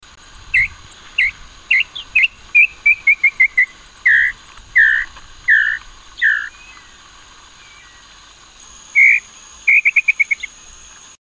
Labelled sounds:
Small-billed Tinamou (Crypturellus parvirostris)
- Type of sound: song
- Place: Assentamentos no pé da Serra Grande-Pão de Açúcar-alagoas-Brasil, Brazil
- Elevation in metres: 320
- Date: 2012-12-12 06:30